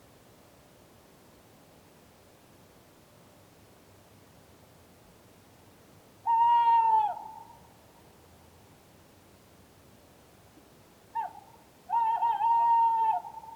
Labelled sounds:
Tawny Owl (Strix aluco)
- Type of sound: song